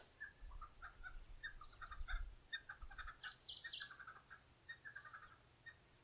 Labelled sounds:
Philby's Partridge (Alectoris philbyi)
- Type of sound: call
- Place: Tanomah, Aseer Province, Saudi Arabia
- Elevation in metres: 2200
- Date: 2020-07-29 07:00